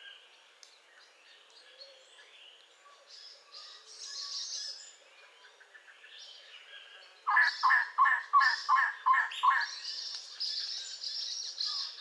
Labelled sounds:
Elegant Trogon (Trogon elegans)
- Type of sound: song